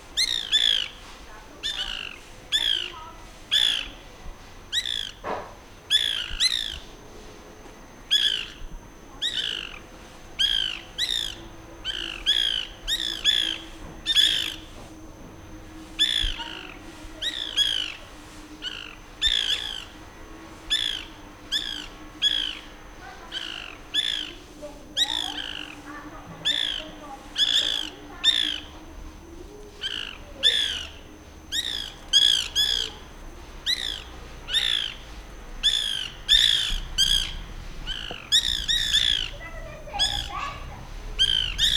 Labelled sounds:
White Woodpecker (Melanerpes candidus)